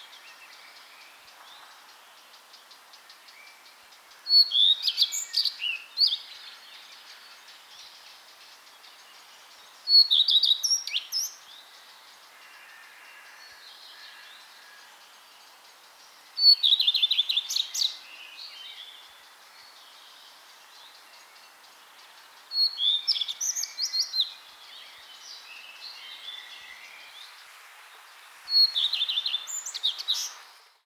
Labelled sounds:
Common Redstart (Phoenicurus phoenicurus)
- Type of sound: song